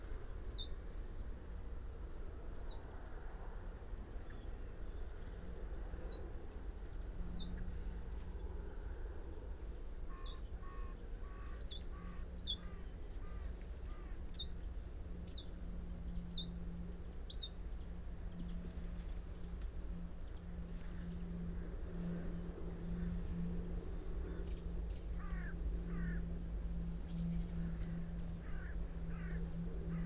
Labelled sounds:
Common Chiffchaff (Phylloscopus collybita)
- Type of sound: call
- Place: Ryedale District (near Helperthorpe), North Yorkshire, England, United Kingdom
- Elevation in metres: 80
- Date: 2017-09-20 08:31